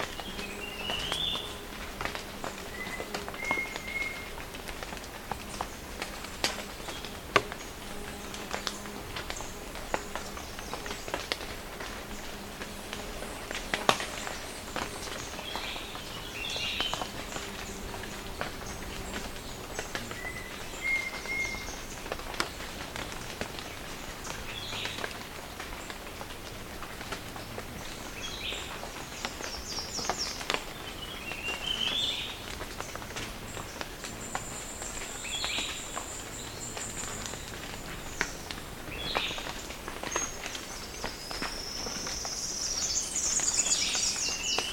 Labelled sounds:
White-bellied Antpitta (Grallaria hypoleuca)